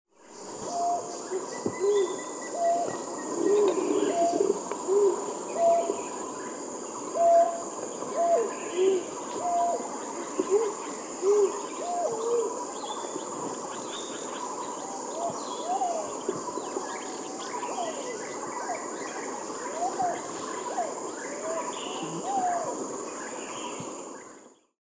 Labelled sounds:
Pin-tailed Green Pigeon (Treron apicauda)
- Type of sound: song
- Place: Manas National Park, Assam, India
- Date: 2018-04-09 16:00
- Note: At least first part is of this species. Higher-pitched second part possibly also, although Wedge-tailed Green Pigeon was also in the same fruiting tree